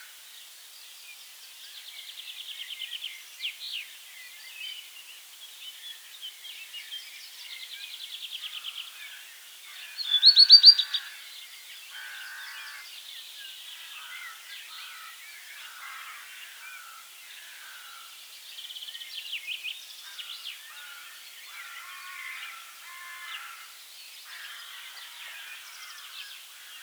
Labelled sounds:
Black Redstart (Phoenicurus ochruros)
- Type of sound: song